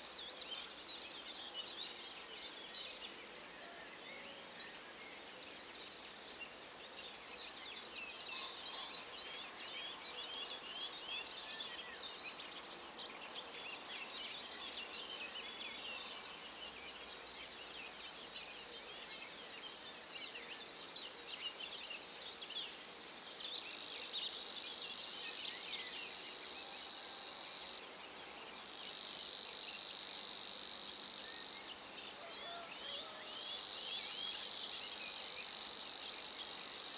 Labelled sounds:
Savi's Warbler (Locustella luscinioides)